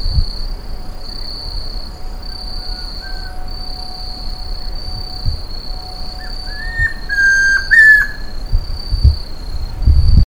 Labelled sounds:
Chestnut-crowned Antpitta (Grallaria ruficapilla)
- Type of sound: song